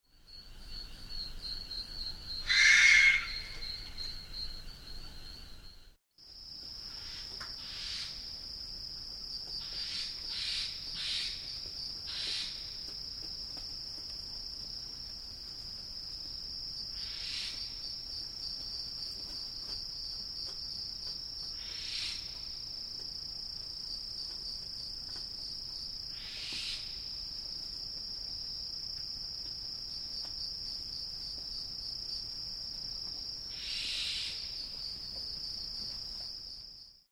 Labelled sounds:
Eastern Barn Owl (Tyto javanica)
- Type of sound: call
- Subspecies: delicatula
- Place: Capertee Valley, NSW, Australia
- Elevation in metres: 380
- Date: 2009-12-23
- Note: 2 cuts: single hissing call, then a series